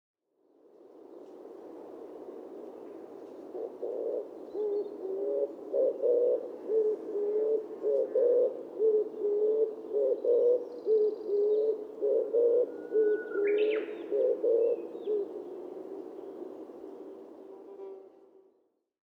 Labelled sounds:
Oriental Turtle Dove (Streptopelia orientalis)
- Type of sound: song
- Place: Karuizawa forest, Nagano Prefecture, Japan
- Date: 2015-05-17 17:00